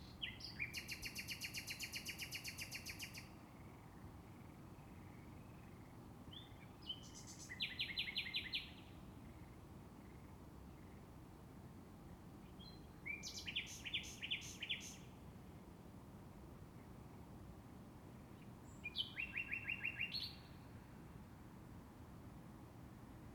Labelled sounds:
Common Nightingale (Luscinia megarhynchos)
- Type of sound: song